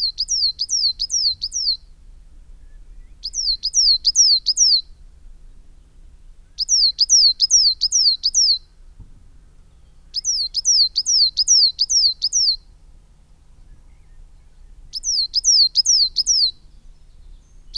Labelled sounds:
Coal Tit (Periparus ater)
- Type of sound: song